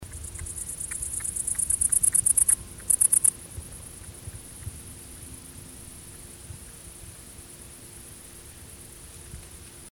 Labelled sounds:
European Nightjar (Caprimulgus europaeus)
- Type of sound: call by hovering bird
- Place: Forêt de Chizé, Poitou Charentes, France
- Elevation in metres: 93
- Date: 2010-07-18 22:30